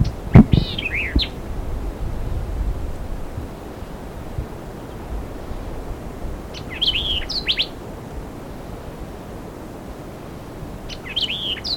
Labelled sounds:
White-eyed Vireo (Vireo griseus)
- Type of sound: song